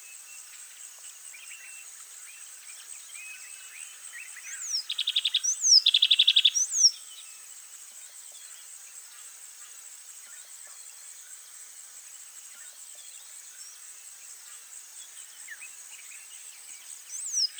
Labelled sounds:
Golden-breasted Bunting (Emberiza flaviventris)
- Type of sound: song